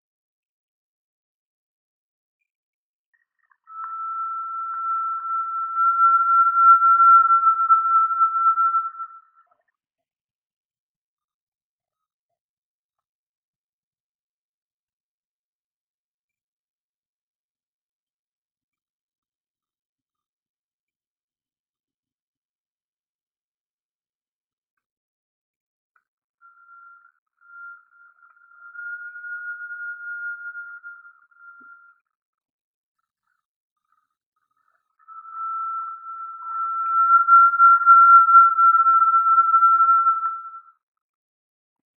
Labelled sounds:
Brazilian Tinamou (Crypturellus strigulosus)
- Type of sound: song
- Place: Near Faz Araçatuba, Lambari D'Oeste, Mato Grosso, Brazil
- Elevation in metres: 220
- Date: 2013-06-24 07:00